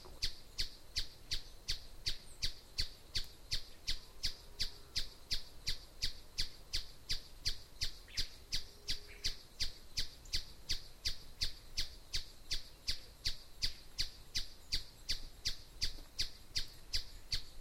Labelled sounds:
Planalto Tapaculo (Scytalopus pachecoi)
- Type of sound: song